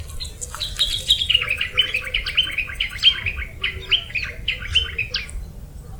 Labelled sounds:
White-browed Bulbul (Pycnonotus luteolus)
- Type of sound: call
- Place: Adyar Estuary, India
- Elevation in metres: 0
- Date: 2015-10-18 07:00